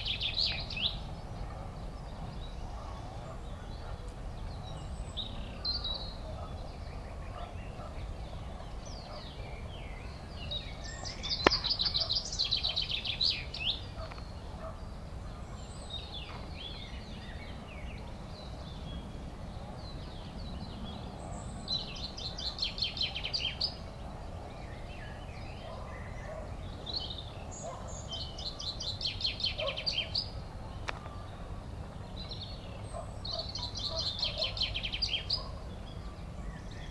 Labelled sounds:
Common Chaffinch (Fringilla coelebs)
- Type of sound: song